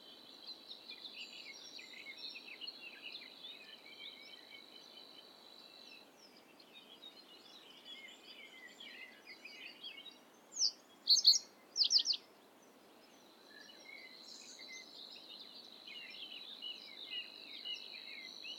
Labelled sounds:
Common Reed Bunting (Emberiza schoeniclus)
- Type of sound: begging call